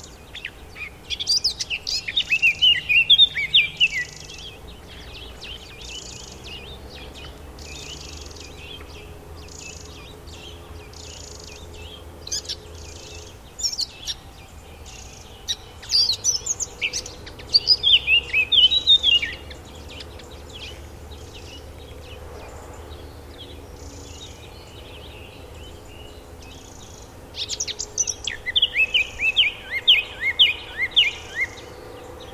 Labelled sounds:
Eurasian Blackcap (Sylvia atricapilla)
- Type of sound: song